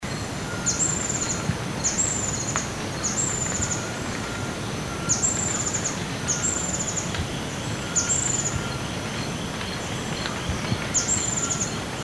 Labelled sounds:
White-chinned Sapphire (Chlorestes cyanus)
- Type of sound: song
- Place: Right bank of Rio Teles Pires, Jacareacanga, Para, Brazil
- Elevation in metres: 190
- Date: 2009-06-05 07:30